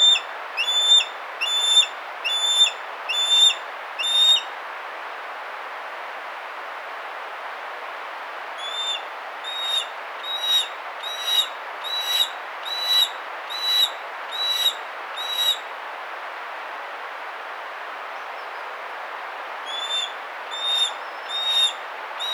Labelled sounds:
Harris's Hawk (Parabuteo unicinctus)